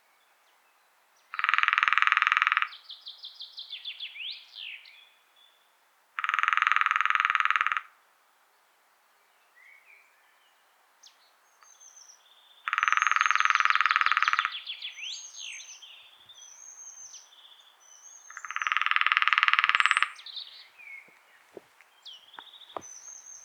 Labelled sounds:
Lesser Spotted Woodpecker (Dryobates minor)